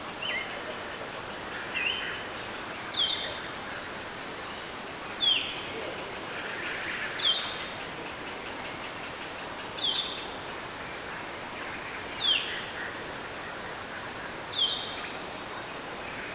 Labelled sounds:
Slender-billed Starling (Onychognathus tenuirostris)
- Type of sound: call
- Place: Suni camp, Chita Forest, southern Udzungwa Scarp, Tanzania
- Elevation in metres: 1502
- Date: 2019-07-22 07:21